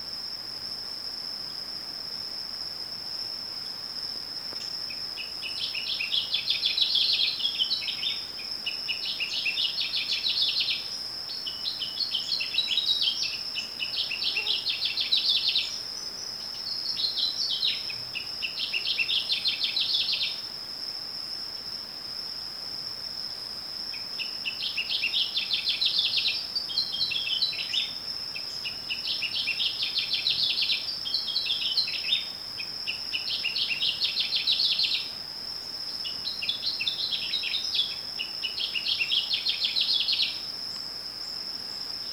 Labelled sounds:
Two-banded Warbler (Myiothlypis bivittata)
- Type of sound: duet